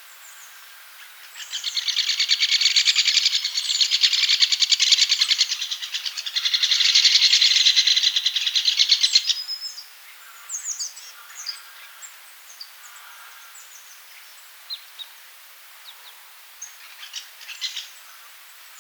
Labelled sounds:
Great Spotted Woodpecker (Dendrocopos major)
- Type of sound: drumming